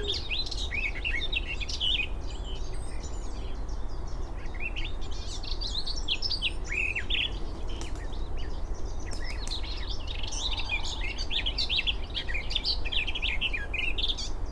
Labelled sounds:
Garden Warbler (Sylvia borin)
- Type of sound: song